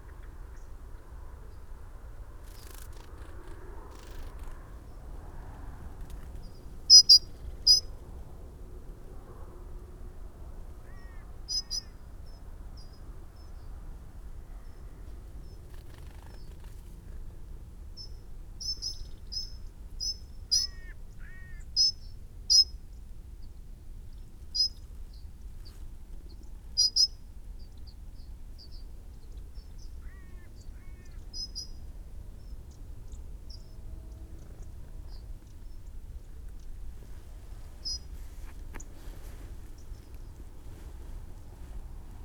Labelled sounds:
Dunnock (Prunella modularis)
- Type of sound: call